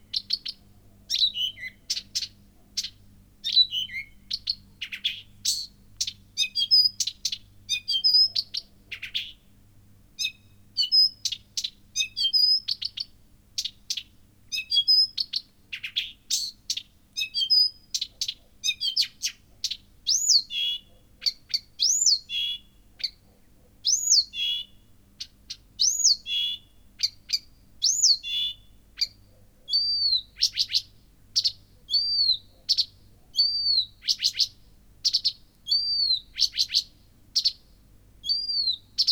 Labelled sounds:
Blyth's Reed Warbler (Acrocephalus dumetorum)